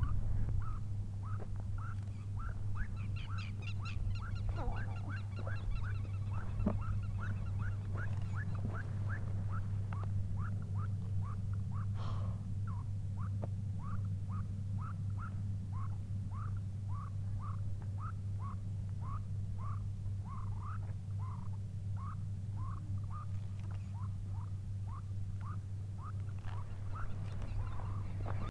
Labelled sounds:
Andean Goose (Chloephaga melanoptera)
- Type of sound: Alarm call